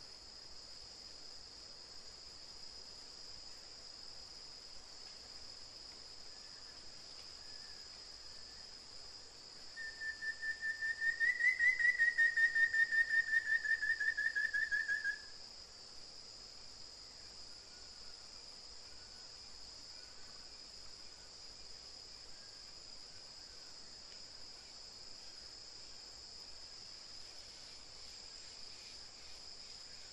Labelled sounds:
Rufous-fronted Antthrush (Formicarius rufifrons)
- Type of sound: song